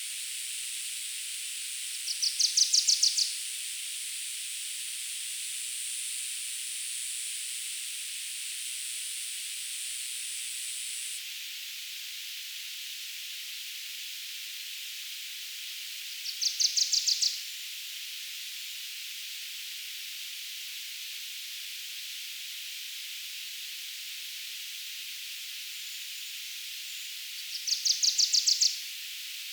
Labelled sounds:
Wilson's Warbler (Cardellina pusilla)
- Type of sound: song
- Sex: male
- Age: adult
- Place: Larch Mountain, Multnomah County, Oregon, United States
- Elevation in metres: 1000
- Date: 2020-06-22 14:11